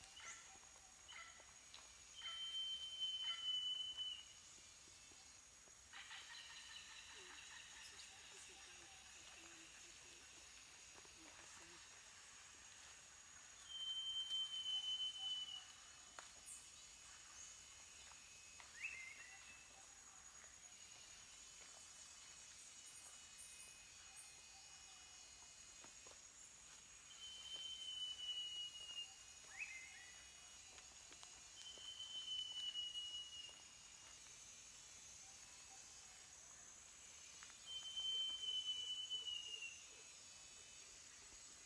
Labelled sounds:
Great Jacamar (Jacamerops aureus)
- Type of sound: song
- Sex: male
- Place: Pipeline road, Panama
- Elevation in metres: 60
- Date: 2017-03-22 08:00